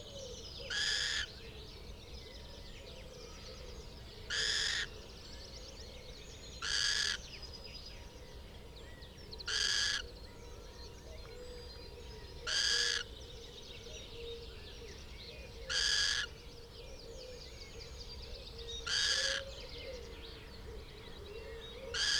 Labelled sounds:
Little Owl (Athene noctua)
- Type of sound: call